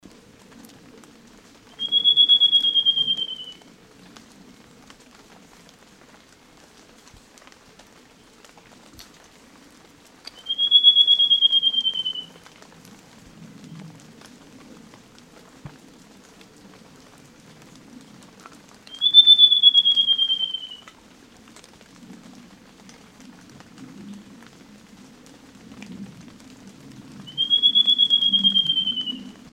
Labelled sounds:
Slaty-crowned Antpitta (Grallaricula nana)
- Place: Alrededores de Toche, Cajamarca, Tolima, Colombia
- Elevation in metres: 3250
- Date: 2010-11-10